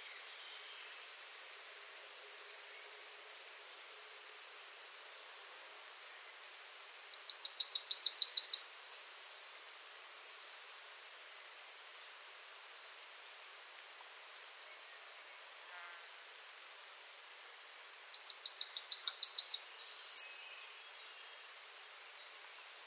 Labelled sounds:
Yellowhammer (Emberiza citrinella)
- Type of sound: song